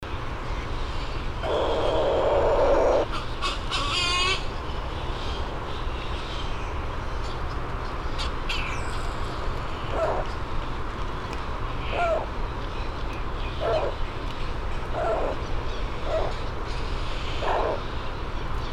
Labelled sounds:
Bonin Petrel (Pterodroma hypoleuca)
- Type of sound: call, flight call
- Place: Sand Island Midway Atoll, United States
- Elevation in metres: 4
- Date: 2012-03-18 02:00